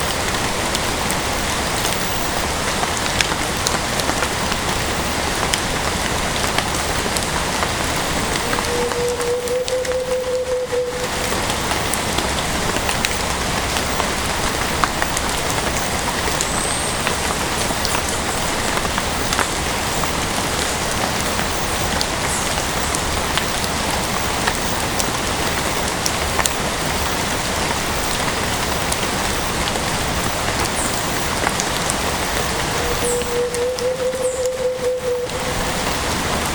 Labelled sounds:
Variegated Antpitta (Grallaria varia)
- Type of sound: song